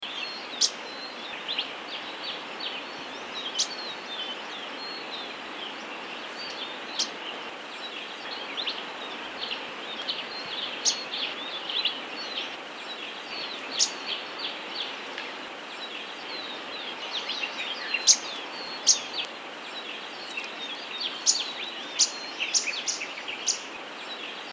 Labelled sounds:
Thick-billed Flowerpecker (Dicaeum agile)
- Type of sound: call
- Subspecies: agile
- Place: Chinnar Wildlife Sanctuary area, Idukki, Kerala, India
- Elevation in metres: 750
- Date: 2016-02-06 07:29